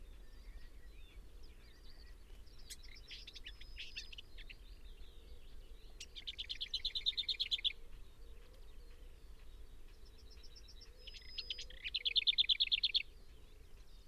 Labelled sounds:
Lesser Whitethroat (Curruca curruca)
- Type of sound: song
- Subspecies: curruca
- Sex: male
- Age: adult
- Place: Ryedale District (near West Lutton), North Yorkshire, England, United Kingdom
- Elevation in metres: 100
- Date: 2020-05-25 08:14